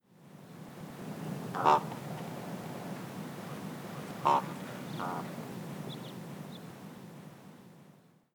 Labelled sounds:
Northern Raven (Corvus corax)
- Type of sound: call
- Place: Rancho Palos Verdes, California, Portuguese Bend Reserve, United States
- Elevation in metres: 280
- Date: 2018-04-28 9:22